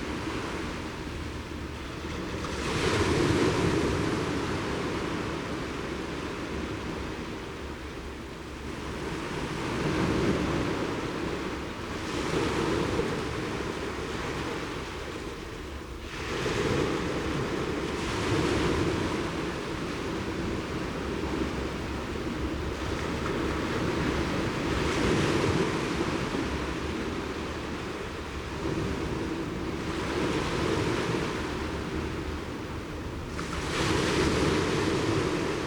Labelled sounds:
Northern Fulmar (Fulmarus glacialis)
- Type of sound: call